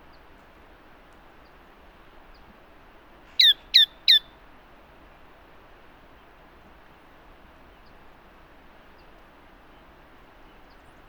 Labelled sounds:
Tschudi's Tapaculo (Scytalopus acutirostris)
- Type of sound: call